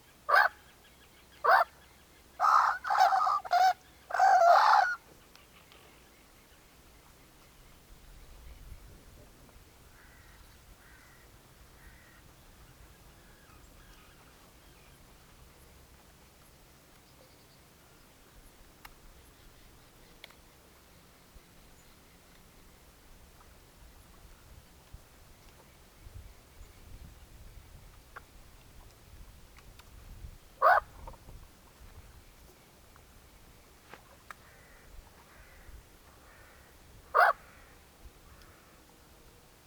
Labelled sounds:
Black-headed Gull (Chroicocephalus ridibundus)